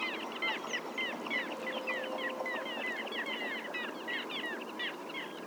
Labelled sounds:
Jack Snipe (Lymnocryptes minimus)
- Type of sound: song
- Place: Brånsjön, Vännäs, Västerbotten County, Sweden
- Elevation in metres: 70
- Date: 2018-05-22 20:30